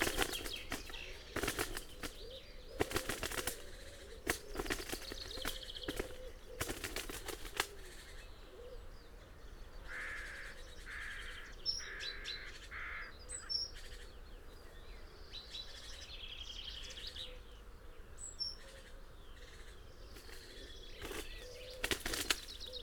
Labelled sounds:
Common Wood Pigeon (Columba palumbus)
- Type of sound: wing beats whacking
- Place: Ryedale District (near Helperthorpe), North Yorkshire, England, United Kingdom
- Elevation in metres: 80
- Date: 2018-07-06 07:39
- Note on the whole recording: Wood pigeon wing beats ... call ... not filtered ... parabolic ... background noise ... pair engaged in 'whacking' ... never know if this is aggression or affection ..?